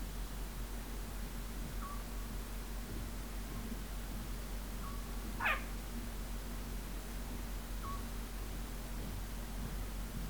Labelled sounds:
Long-eared Owl (Asio otus)
- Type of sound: nocturnal flight call
- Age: adult
- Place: Episkopi, Paphos, Cyprus
- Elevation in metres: 160
- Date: 2024-03-21 03:43
- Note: Absolutely no idea whether this a bird call or not but did not hear this call again during 8 nights nocmig recording. Would be helpful and very grateful if anyone out there could assist me with this solitary call with the ever present Cyprus Scops Owl in the background!